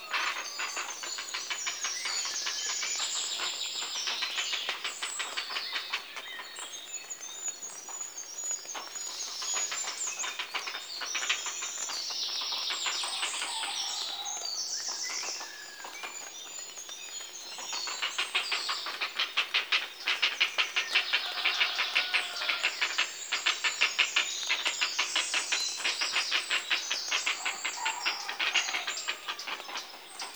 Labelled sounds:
Grey Heron (Ardea cinerea)